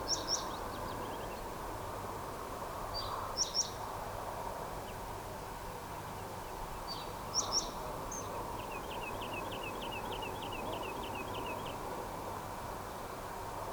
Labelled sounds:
Common Reed Bunting (Emberiza schoeniclus)
- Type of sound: song